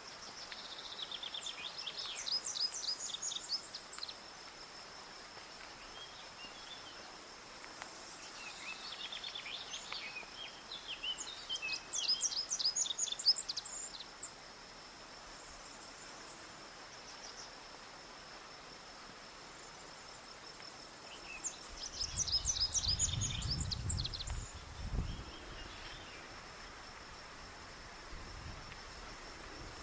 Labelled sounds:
Rock Bunting (Emberiza cia)
- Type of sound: song